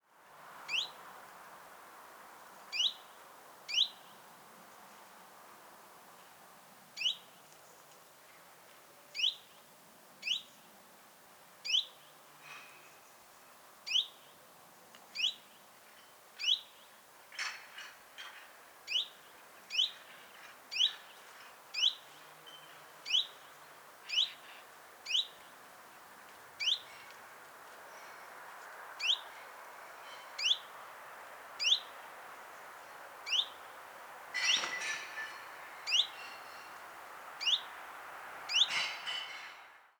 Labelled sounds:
Common Chiffchaff (Phylloscopus collybita)
- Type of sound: call
- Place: Labarthe-Bleys, Tarn, Occitanie, France
- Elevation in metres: 170
- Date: 2016-12-18 16:30
- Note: Same bird as XC354446. High-pass filtered (1000Hz, 6dB)